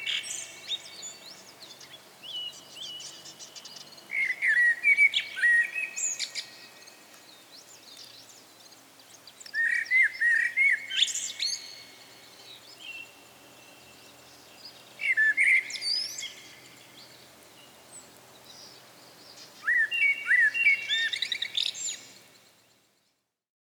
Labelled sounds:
Common Blackbird (Turdus merula)
- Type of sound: song